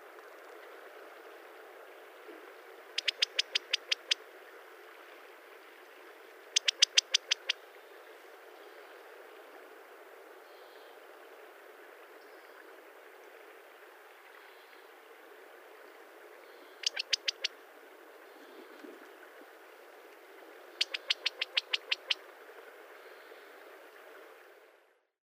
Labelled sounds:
California Quail (Callipepla californica)
- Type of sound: call